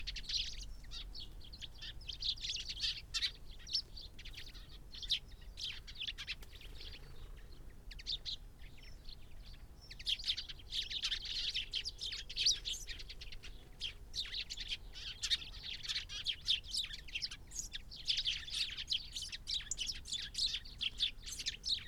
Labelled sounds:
Eurasian Tree Sparrow (Passer montanus)
- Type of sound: call
- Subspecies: montanus
- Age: adult
- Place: Ryedale District, (near West Lutton), North Yorkshire, England, United Kingdom
- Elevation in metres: 100
- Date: 2020-10-05 07:25